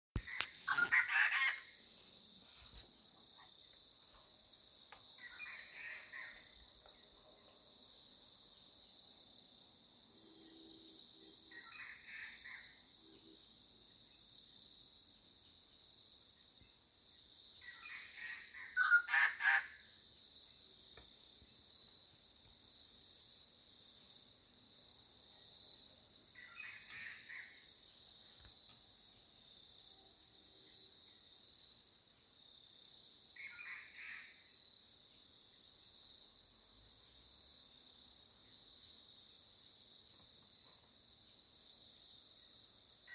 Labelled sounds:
Grey Treepie (Dendrocitta formosae)
- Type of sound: call
- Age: adult
- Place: Smanora Range, Nainital, Uttarakhand, India
- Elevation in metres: 1200
- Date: 2019-10-26 16:30
- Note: Group of several Treepies foraging nearby